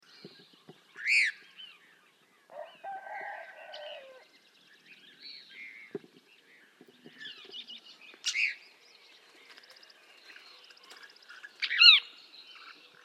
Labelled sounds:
Cassin's Kingbird (Tyrannus vociferans)
- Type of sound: call
- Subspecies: vociferans
- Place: Presa Peñitas, near Madera, Chihuahua, Mexico
- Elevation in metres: 2100
- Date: 2021-08-11 06:11
- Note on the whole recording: multiple birds working up to a couple chasing each other with rasping calls through 0:26; a few more calls then a couple of excited call series toward the end